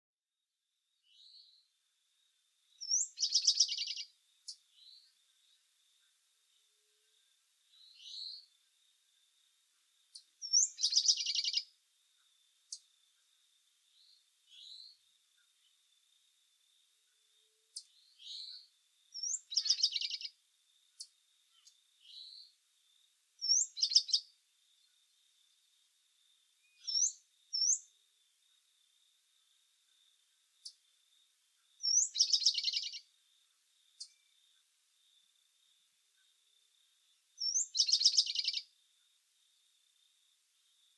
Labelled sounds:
Oaxaca Sparrow (Aimophila notosticta)
- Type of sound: song
- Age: adult
- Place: San Augustin Etla, camino al bosque, Mexico
- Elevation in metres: 1900
- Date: 2013-08-10 15:20